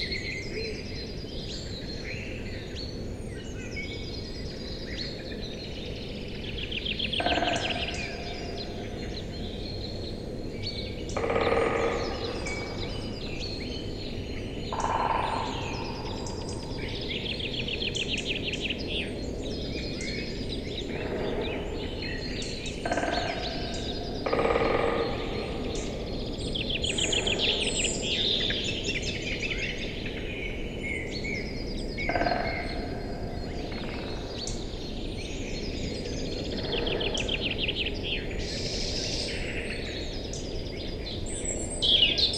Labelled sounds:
Great Spotted Woodpecker (Dendrocopos major)
- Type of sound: drumming